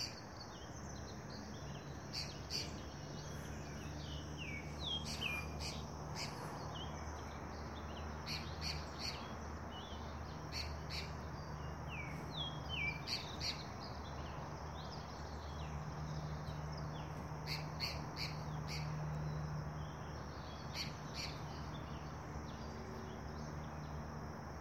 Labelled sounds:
Abyssinian Thrush (Turdus abyssinicus)
- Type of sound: call